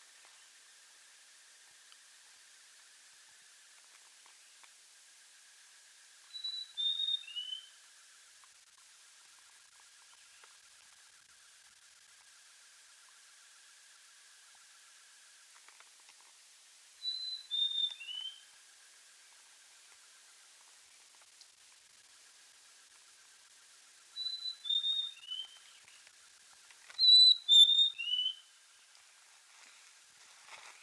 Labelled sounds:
Mountain Chickadee (Poecile gambeli)
- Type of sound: song